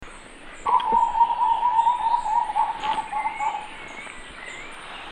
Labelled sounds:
Blue-throated Motmot (Aspatha gularis)
- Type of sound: song
- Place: track to peak nr Quetzal camp, El Triunfo, Mexico
- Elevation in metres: 2300
- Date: 2015-03-14 06:39
- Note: Duet in response to playback